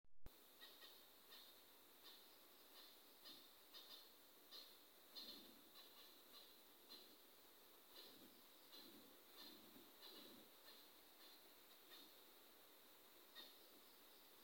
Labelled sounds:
Mindoro Hornbill (Penelopides mindorensis)
- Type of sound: call
- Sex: male
- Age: adult
- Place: Abra De Ilog, Occidental Mindoro, MIMAROPA, Philippines
- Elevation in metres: 10
- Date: 2021-02-02 17:50